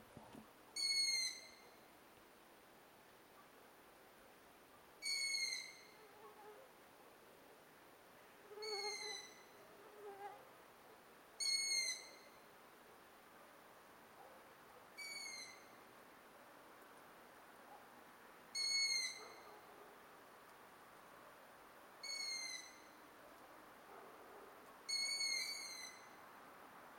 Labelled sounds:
Long-eared Owl (Asio otus)
- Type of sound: call
- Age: juvenile
- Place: Marcinowice, Powiat krośnieński, lubuskie, Poland
- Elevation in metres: 90
- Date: 2019-06-19 23:00